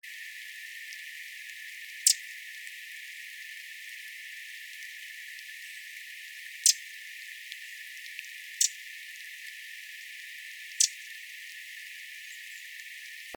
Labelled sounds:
Eurasian Wren (Troglodytes troglodytes)
- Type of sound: alarm call
- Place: Elbrusskiy rayon, Kabardino-Balkarskaya Republits, Russian Federation
- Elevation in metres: 1500
- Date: 2016-10-13 10:00